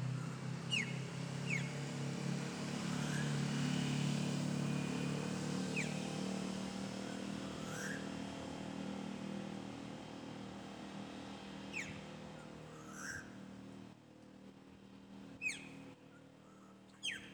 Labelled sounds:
Australasian Figbird (Sphecotheres vieilloti)
- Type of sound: song